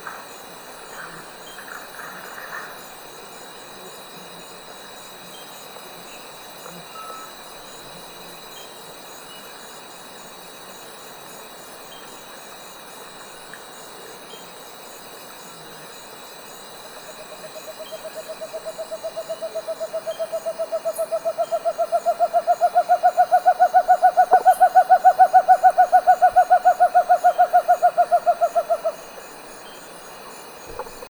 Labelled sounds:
Tawny-bellied Screech Owl (Megascops watsonii)
- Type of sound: canto